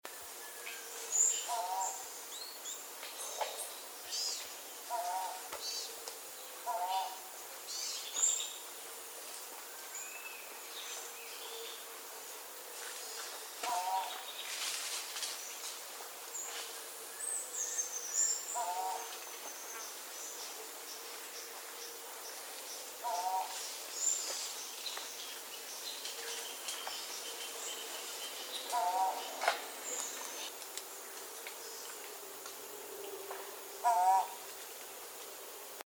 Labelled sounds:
Turquoise-browed Motmot (Eumomota superciliosa)
- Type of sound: song
- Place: Carara NP, Puntarenas Prov., Costa Rica
- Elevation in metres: 100
- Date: 2001-03-27 8:45
- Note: Response to playback of Electron platyrhynchum